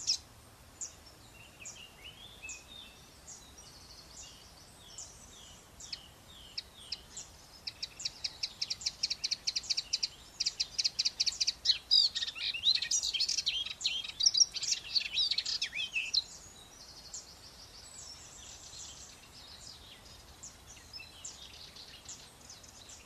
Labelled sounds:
Melodious Warbler (Hippolais polyglotta)